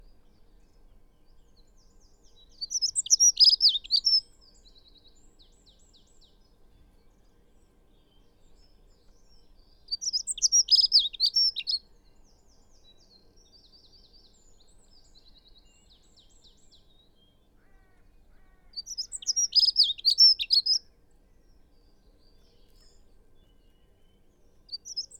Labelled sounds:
Dunnock (Prunella modularis)
- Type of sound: song
- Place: Ryedale District (near Helperthorpe), North Yorkshire, England, United Kingdom
- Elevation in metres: 80
- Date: 2017-03-22 04:35